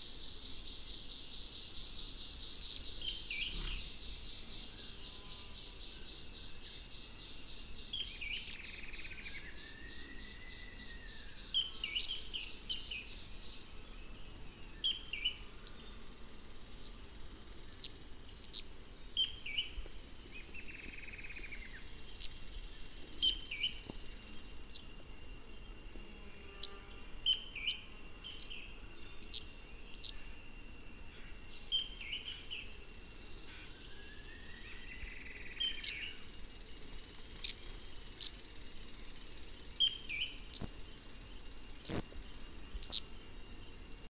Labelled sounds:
Yellow-olive Flatbill (Tolmomyias sulphurescens)